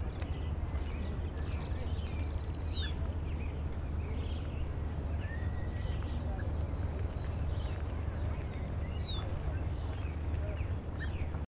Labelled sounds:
Blue-black Grassquit (Volatinia jacarina)
- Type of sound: song